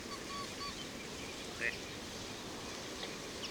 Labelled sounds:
Gadwall (Mareca strepera)
- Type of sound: flight call
- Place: Saulgé, Vienne, Aquitaine-Limousin-Poitou-Charentes, France
- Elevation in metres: 130
- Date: 2021-01-17 09:00